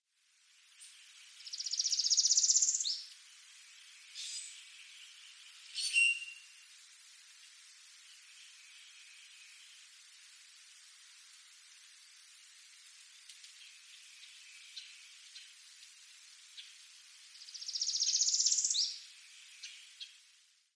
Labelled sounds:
Northern Parula (Setophaga americana)
- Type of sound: song
- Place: Loxahatchee NWR, Palm Beach County, Florida, United States
- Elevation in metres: 10
- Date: 2016-04-26 18:04
- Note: Singing from a tall Long-leaf Pine